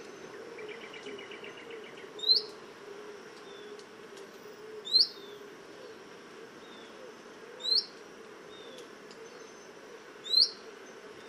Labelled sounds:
Melanesian Whistler (Pachycephala chlorura)